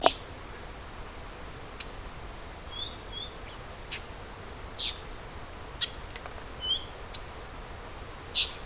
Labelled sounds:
Hispaniolan Oriole (Icterus dominicensis)
- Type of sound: song
- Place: Sierra Bahoruco Oriental, Municipio de La Ciénaga, Barahona, Dominican Republic
- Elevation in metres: 650
- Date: 2013-10-31 15:10